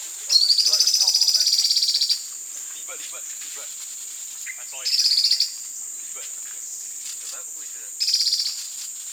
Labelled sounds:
Violet Cuckoo (Chrysococcyx xanthorhynchus)
- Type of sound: call
- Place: Dairy Farm Nature Park, Singapore
- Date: 2022-05-20 10:31